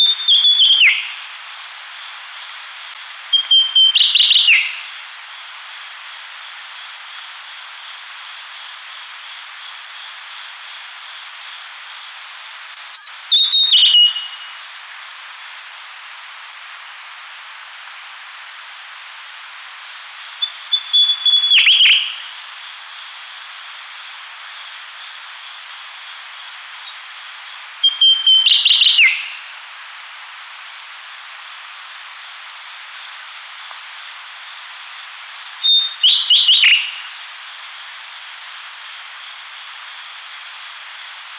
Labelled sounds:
Grey-bellied Tesia (Tesia cyaniventer)
- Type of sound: song